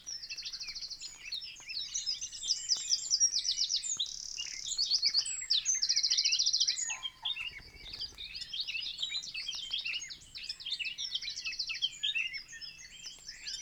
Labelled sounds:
Eurasian Blackcap (Sylvia atricapilla)
- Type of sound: song
- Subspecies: atricapilla
- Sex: male
- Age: adult
- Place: Ryedale District, (near West Lutton), North Yorkshire, England, United Kingdom
- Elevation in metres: 100
- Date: 2020-05-04 04:48
- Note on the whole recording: Blackcap song ... pre-amped mics in a SASS on tripod to Olympus LS 14 ... not filtered ... background noise ... taken from extended recording ... moisture falling from branches